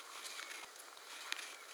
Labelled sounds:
Long-legged Buzzard (Buteo rufinus)
- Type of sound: flight call
- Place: Gruissan, Aude, Occitanie, France
- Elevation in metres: 0
- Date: 2013-12-06 9:00